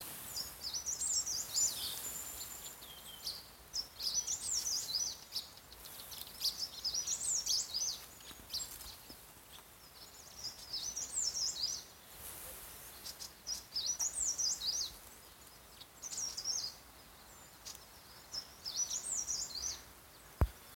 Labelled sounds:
Grey-hooded Warbler (Phylloscopus xanthoschistos)
- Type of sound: song
- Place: Mukteshwar, Nainital, Uttarakhand, India
- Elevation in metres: 2300
- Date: 2018-10-18 07:00
- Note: Originally uploaded as a mystery recording. (Sounds like leaf warbler. Was singing its heart out from the canopy unseen.)